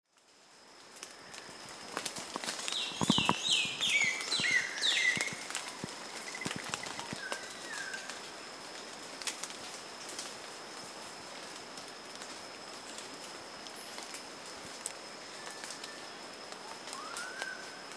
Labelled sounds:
Subtropical Cacique (Cacicus uropygialis)
- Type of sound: song
- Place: ACP Amuicha Entza, Zamora, Zamora Chinchipe, Ecuador
- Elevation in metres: 1500
- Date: 2013-12-21 12:00